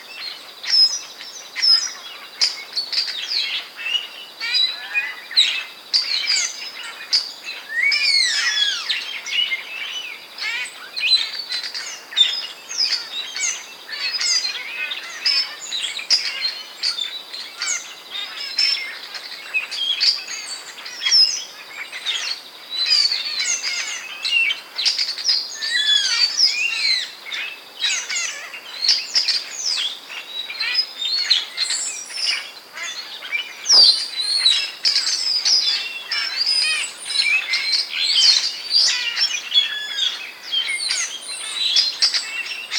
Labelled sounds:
Apo Myna (Goodfellowia miranda)
- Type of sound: call
- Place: Davao City, Davao del Sur, Davao Region, Philippines
- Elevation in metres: 1500
- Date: 1985-03-25 14:00
- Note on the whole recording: At least 15 birds, in lower trees in middle storey of tall moss forest, on slopes of Mount Talomo